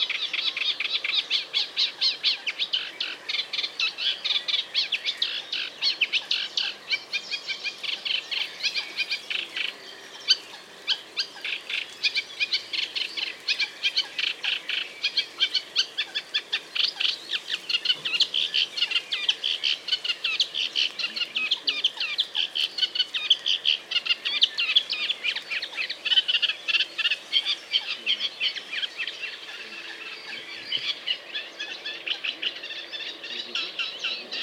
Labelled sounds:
Eurasian Reed Warbler (Acrocephalus scirpaceus)
- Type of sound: song